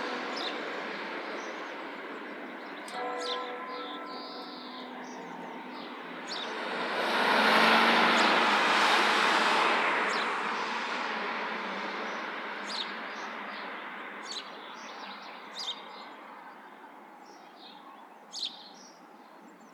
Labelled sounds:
House Sparrow (Passer domesticus)
- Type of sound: call